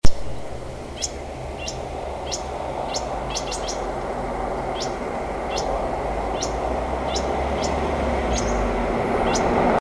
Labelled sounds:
Olive Bulbul (Iole viridescens)
- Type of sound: call
- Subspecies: lekhakuni
- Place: Khao Laem National Park, Tambon Chalae, Amphoe Thong Pha Phum, Chang Wat Kanchanaburi, Thailand
- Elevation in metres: 340
- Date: 2013-01-14 11:30